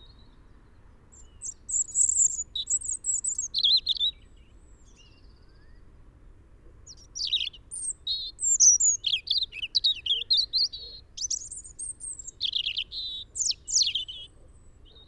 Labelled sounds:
European Robin (Erithacus rubecula)
- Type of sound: song